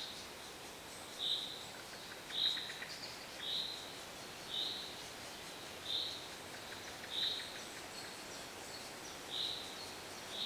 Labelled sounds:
Common Chaffinch (Fringilla coelebs)